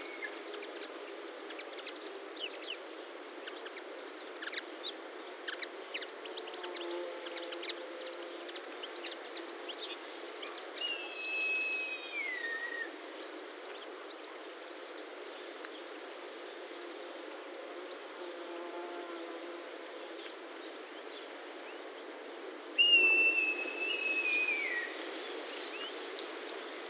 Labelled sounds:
Red Kite (Milvus milvus)
- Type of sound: call